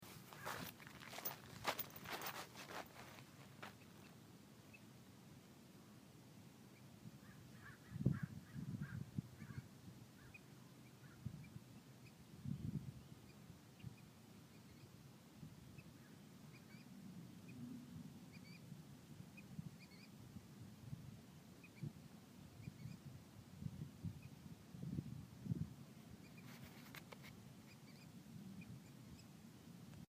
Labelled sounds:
Ash-throated Flycatcher (Myiarchus cinerascens)
- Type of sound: call, song
- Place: Poway, San Diego County, California, United States
- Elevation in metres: 300
- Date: 2015-08-24 16:23